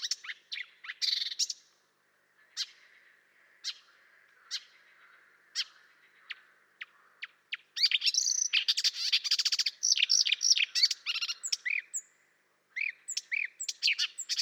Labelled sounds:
Marsh Warbler (Acrocephalus palustris)
- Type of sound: song